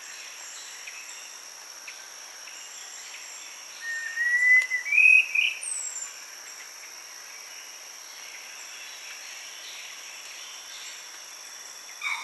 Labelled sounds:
Spot-winged Thrush (Geokichla spiloptera)